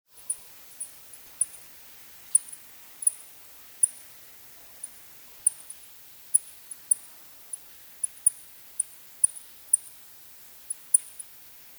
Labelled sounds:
Song Sparrow (Melospiza melodia)
- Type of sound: call
- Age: adult
- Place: El Camino Memorial - Sorrento Valley (near San Diego), San Diego County, California, United States
- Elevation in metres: 50
- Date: 2020-08-15 10:19
- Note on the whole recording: adult pair